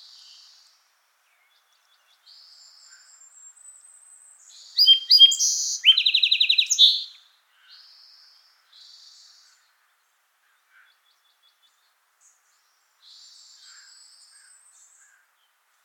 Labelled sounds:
Song Sparrow (Melospiza melodia)
- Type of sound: song